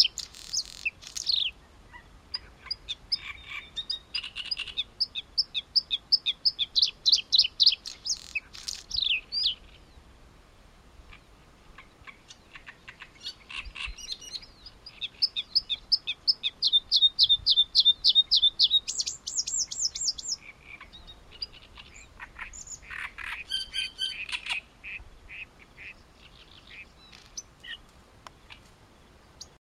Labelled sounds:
Bluethroat (Luscinia svecica)
- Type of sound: song